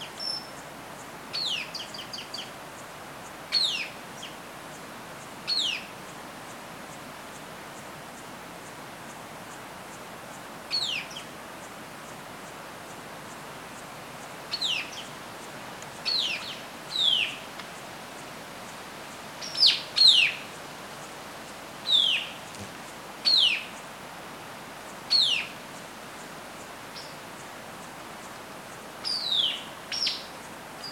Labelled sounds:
White-capped Tanager (Sericossypha albocristata)
- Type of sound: call